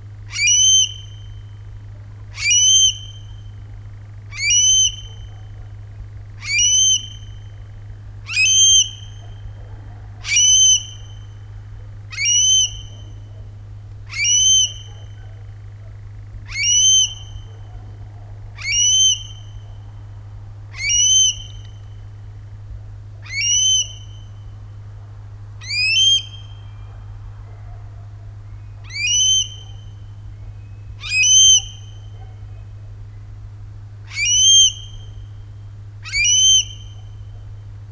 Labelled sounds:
Eurasian Stone-curlew (Burhinus oedicnemus)
- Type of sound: call